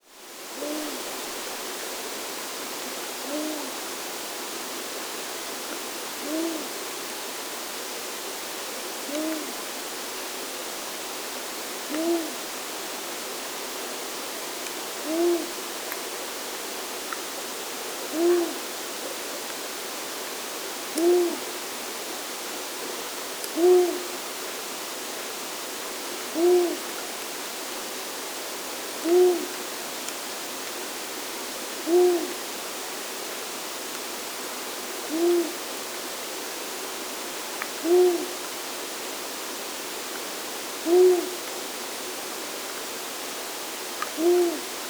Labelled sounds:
Long-eared Owl (Asio otus)
- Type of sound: song
- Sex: male
- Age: adult
- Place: Straumsbukta SNI, Norway
- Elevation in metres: 10
- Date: 2023-01-24 00:30
- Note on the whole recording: Snowy weather, -3C and wind